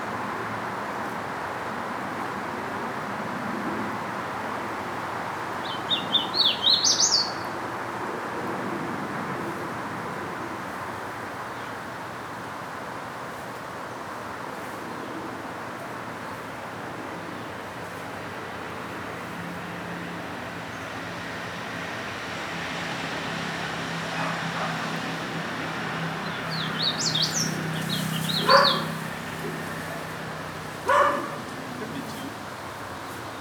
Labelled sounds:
Hooded Warbler (Setophaga citrina)
- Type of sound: song